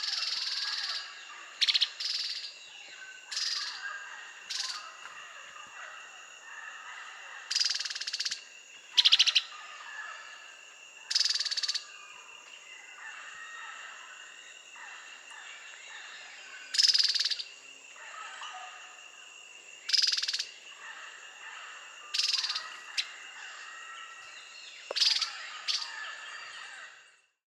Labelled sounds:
Ferruginous-backed Antbird (Myrmoderus ferrugineus)
- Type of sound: call